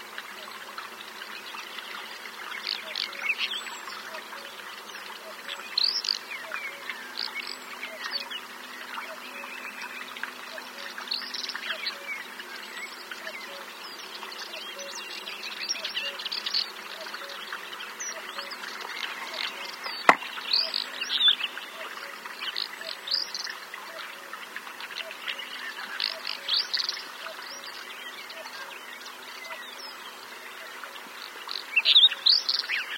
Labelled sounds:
Black Wheatear (Oenanthe leucura)